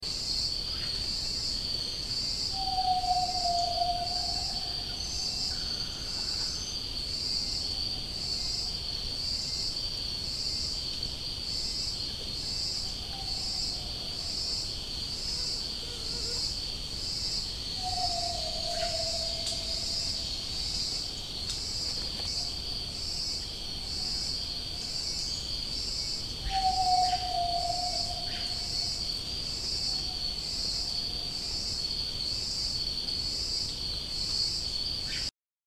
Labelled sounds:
Yellow-legged Tinamou (Crypturellus noctivagus)
- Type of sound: song
- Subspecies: noctivagus
- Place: Marliéria, Marliéria, Minas Gerais, Brazil
- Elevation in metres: 550
- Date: 2015-05-09 10:00